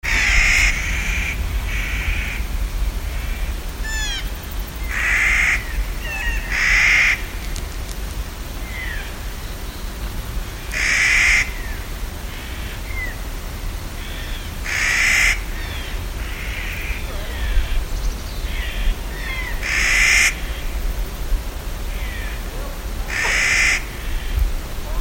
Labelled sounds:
Clark's Nutcracker (Nucifraga columbiana)
- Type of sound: call
- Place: Cle Elum, Kittitas County, Washington, United States
- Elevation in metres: 1600
- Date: 2020-08-23 10:34